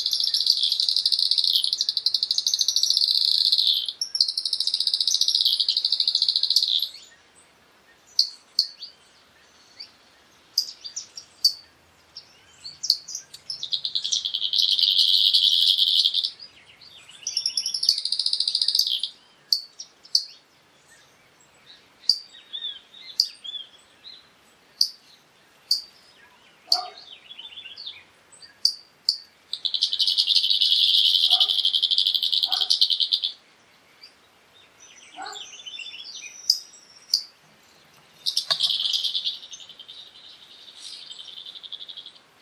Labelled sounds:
Fork-tailed Flycatcher (Tyrannus savana)
- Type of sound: song